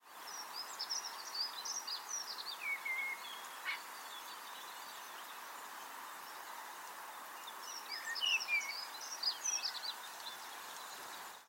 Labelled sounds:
Dunnock (Prunella modularis)
- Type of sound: song
- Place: Handschuhsheimer Feld, (near Heidelberg), Baden-Württemberg, Germany
- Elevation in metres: 110
- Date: 2021-04-05 09:44